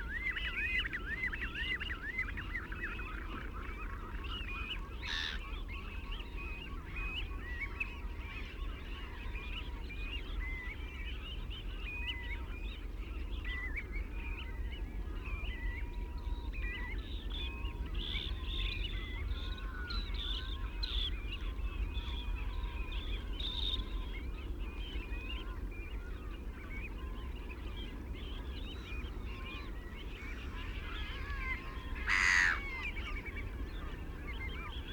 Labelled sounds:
Black-headed Gull (Chroicocephalus ridibundus)
- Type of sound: call